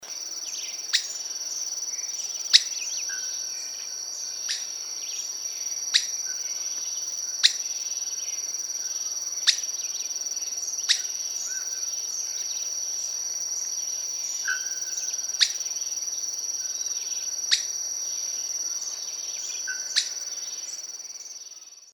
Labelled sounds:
Streaked Flycatcher (Myiodynastes maculatus)
- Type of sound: call
- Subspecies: solitarius
- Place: Estrada da Graciosa, Paraná state, Brazil
- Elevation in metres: 875
- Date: 2002-12-02 08:48
- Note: Montane forest. This is Call B in our DVD-ROM 'Birds of Brazil'